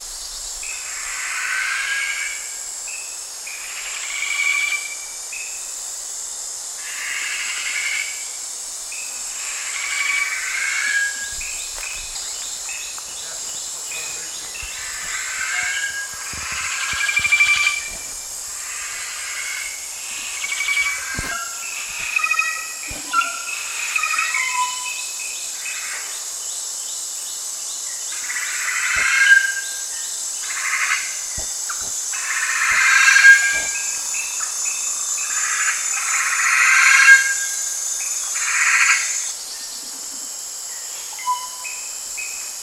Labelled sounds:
Malayan Black Magpie (Platysmurus leucopterus)
- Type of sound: song
- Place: Lochut, Waeng District, Narathiwat, Thailand
- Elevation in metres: 110
- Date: 2022-06-24 09:00